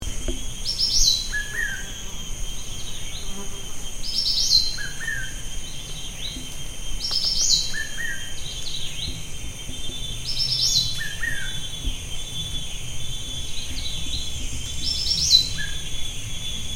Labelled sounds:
White-breasted Wood Wren (Henicorhina leucosticta)
- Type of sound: song
- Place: Sabanalarga, Antioquia, Colombia
- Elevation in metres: 1000
- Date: 2017-06-14 17:00
- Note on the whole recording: Sub song regularly heard from males of the family present in this forest fragment. It was an alternating series of notes constantly repeated especially in the morning and from understory. The frequency of this song probably varies with light conditions in the forest due that was more recurrent in forest gaps and in lighter areas. Recording distance was 5 meters